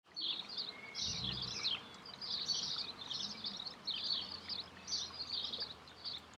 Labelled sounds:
Italian Sparrow (Passer italiae)
- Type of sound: song
- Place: Losone, Locarno, Ticino, Switzerland
- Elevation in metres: 220
- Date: 2017-06-16 10:30